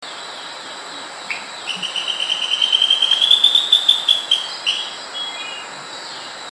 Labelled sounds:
Scale-crested Pygmy Tyrant (Lophotriccus pileatus)
- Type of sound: song
- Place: Lake Coter Ecolodge, Costa Rica
- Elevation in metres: 700
- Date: 2006-07-05 10:15